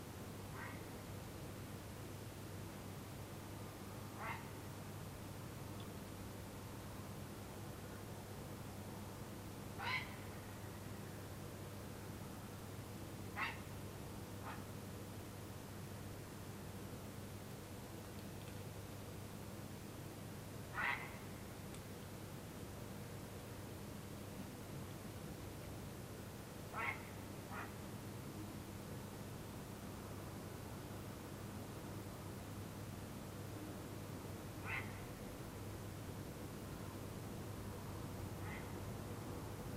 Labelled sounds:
Grey Heron (Ardea cinerea)
- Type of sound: nocturnal flight call
- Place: Dalfsen, Pleijendal (near Dalfsen), Dalfsen, Overijssel, Netherlands
- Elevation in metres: 10
- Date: 2019-05-14 01:19